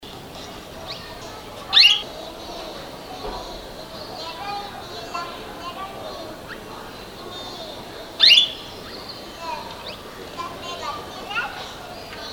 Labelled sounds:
Mottle-backed Elaenia (Elaenia gigas)
- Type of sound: call
- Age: adult
- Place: Conjunto Residencial Altos de San Jorge, Florencia, Caquetá, Colombia
- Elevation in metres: 360
- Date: 2022-12-01 17:00